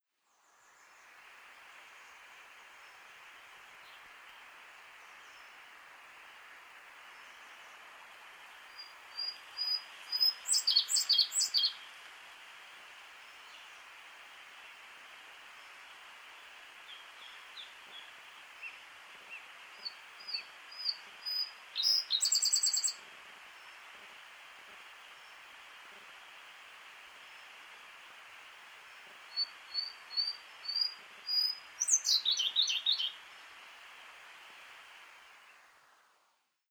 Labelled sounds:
Indian Blue Robin (Larvivora brunnea)
- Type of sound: call
- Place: Periyar National Park, Kerala, India
- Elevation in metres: 850
- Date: 2021-01-06 17:30